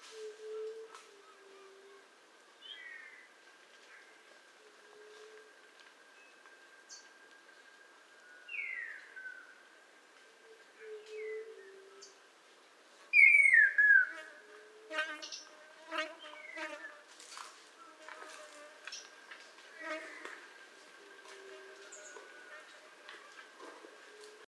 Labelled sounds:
Long-tailed Manakin (Chiroxiphia linearis)
- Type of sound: call